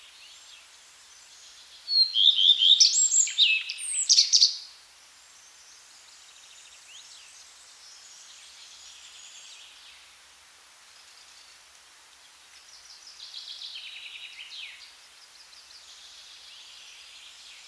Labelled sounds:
Common Redstart (Phoenicurus phoenicurus)
- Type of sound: song